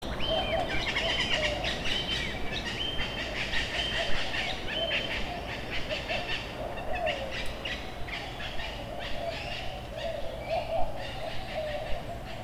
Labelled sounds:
White-fronted Amazon (Amazona albifrons)
- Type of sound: flight call
- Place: riparian zone route 254, Costa Rica
- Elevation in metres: 60
- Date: 2017-01-22 08:30